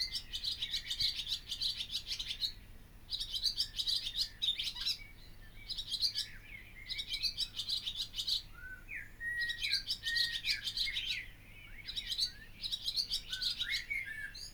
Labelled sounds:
Barn Swallow (Hirundo rustica)
- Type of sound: song